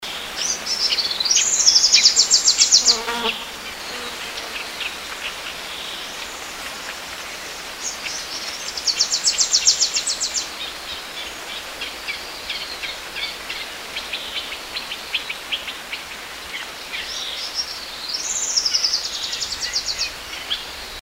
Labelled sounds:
Olive-bellied Sunbird (Cinnyris chloropygius)
- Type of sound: call
- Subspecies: chloropygius
- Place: Cameroon Lac Ossa Wildlife Reserve, Cameroon
- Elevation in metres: 100
- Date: 2012-03-25